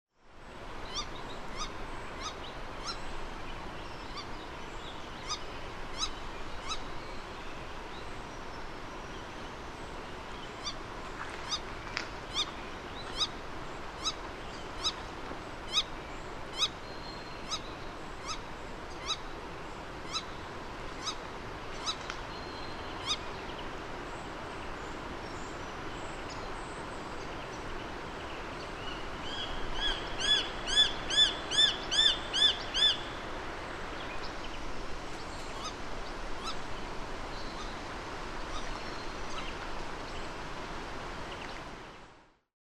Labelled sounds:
Collared Sparrowhawk (Accipiter cirrocephalus)
- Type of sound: call
- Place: Waterfall Creek State Reserve, Bruny, Tasmania, Australia
- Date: 2023-10-31 09:00